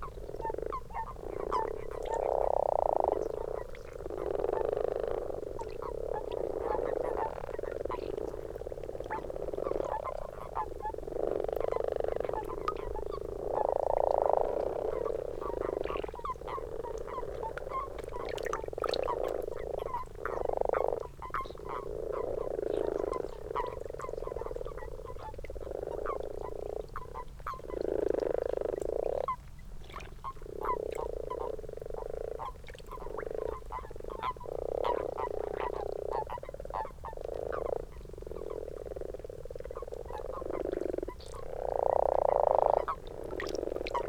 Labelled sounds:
Common Frog (Rana temporaria)
- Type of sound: advertisement call